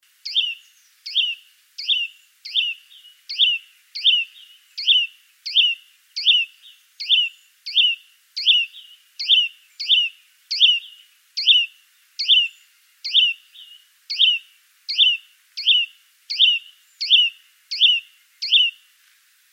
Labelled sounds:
Hutton's Vireo (Vireo huttoni)
- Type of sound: song
- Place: Huachuca Canyon, Ft Huachuca, Arizona, United States
- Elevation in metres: 1700
- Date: 2015-03-24 08:00